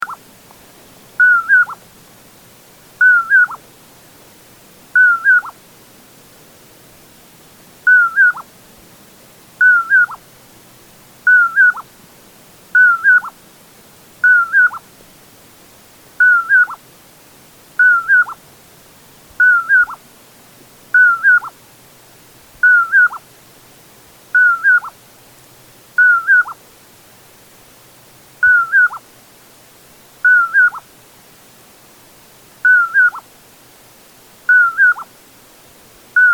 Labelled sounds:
Common Poorwill (Phalaenoptilus nuttallii)
- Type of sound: song
- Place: Prescott, Yavapai, Arizona, United States
- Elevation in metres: 1800
- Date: 2014-04-04 21:00
- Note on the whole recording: Natural vocalization from a bird in chaparral